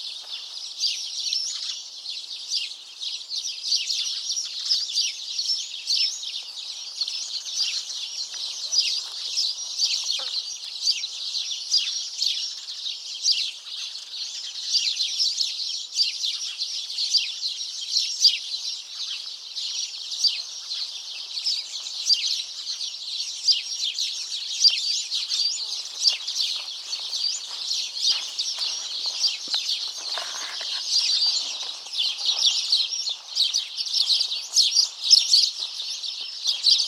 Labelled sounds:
Spanish Sparrow (Passer hispaniolensis)